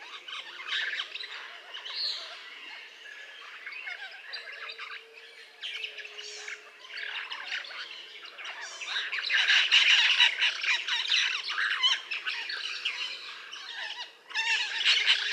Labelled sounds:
White-fronted Amazon (Amazona albifrons)
- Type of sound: call